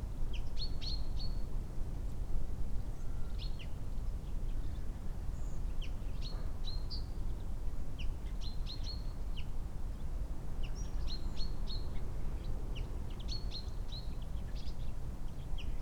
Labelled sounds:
Redwing (Turdus iliacus)